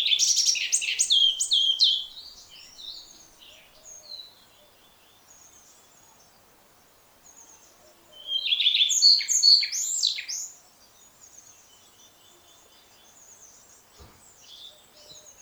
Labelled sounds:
Common Redstart (Phoenicurus phoenicurus)
- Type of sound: song